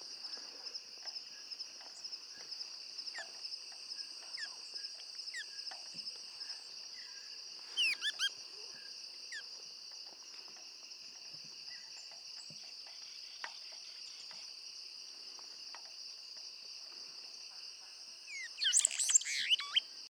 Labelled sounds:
Bar-winged Weaver (Ploceus angolensis)
- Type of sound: song